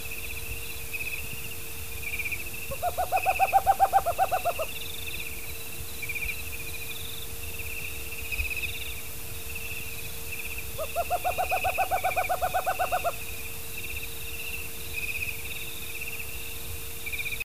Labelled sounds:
Koepcke's Screech Owl (Megascops koepckeae)
- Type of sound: song